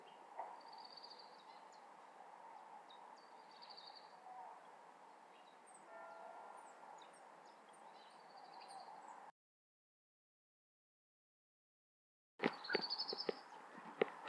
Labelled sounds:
Black Redstart (Phoenicurus ochruros)
- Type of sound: song
- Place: Bobingen / Schwettinger -in Bayern, Germany
- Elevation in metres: 516
- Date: 2020-09-13